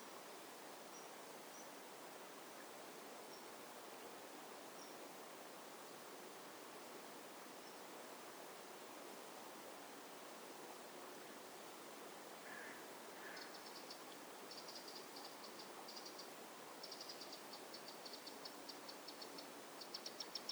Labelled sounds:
Eurasian Wren (Troglodytes troglodytes)
- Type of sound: call
- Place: Bobingen / Schwettinger -in Bayern, Germany
- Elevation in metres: 516
- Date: 2018-11-09